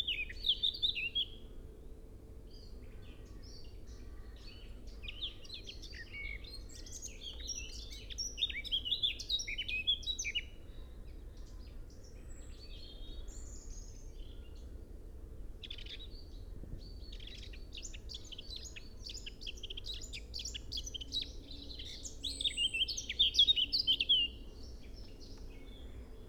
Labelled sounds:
Eurasian Blackcap (Sylvia atricapilla)
- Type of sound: song